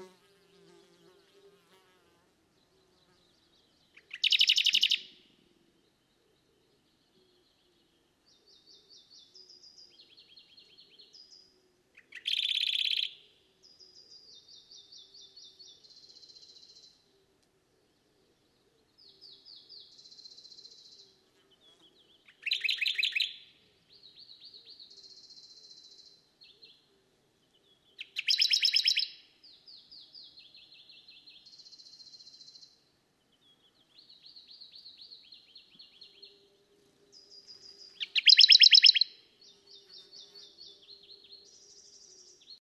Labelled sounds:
Radde's Warbler (Phylloscopus schwarzi)
- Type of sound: song